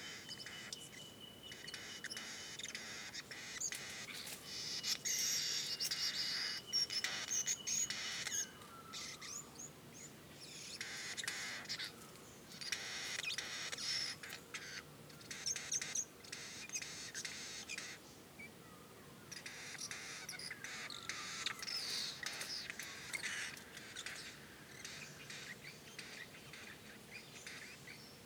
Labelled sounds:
Regent Bowerbird (Sericulus chrysocephalus)